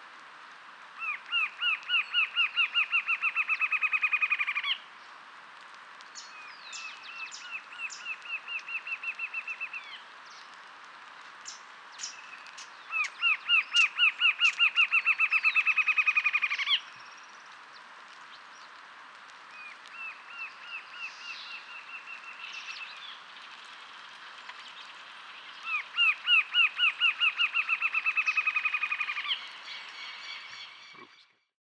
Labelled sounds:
Rufous-capped Antshrike (Thamnophilus ruficapillus)
- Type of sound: song